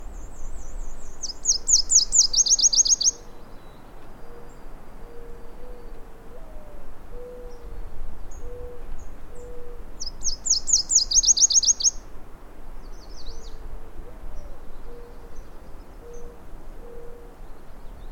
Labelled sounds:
Nashville Warbler (Leiothlypis ruficapilla)
- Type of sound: song
- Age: adult
- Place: Halifax (near Cole Harbour), Halifax Regional Municipality, Nova Scotia, Canada
- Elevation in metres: 30
- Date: 2021-05-24 08:26
- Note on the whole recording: Sound file amplified so the peaks were at -3 dB was the only file modification. Recorded in an area of second-growth mixed deciduous and coniferous forest - pretty even mix of types. The undergrowth was very thick with re-growth. Based on the height of the re-growth, the original disturbance was probably 15 - 20 years ago. The bird was foraging in the top of a trail side maple, moving perches every few songs. The bird was approx. 10 m above the ground and approx. 15 m from the mic. It was brightly plumaged mature bird. Weather: Clear; approx. 5 C; light to moderate, gusty winds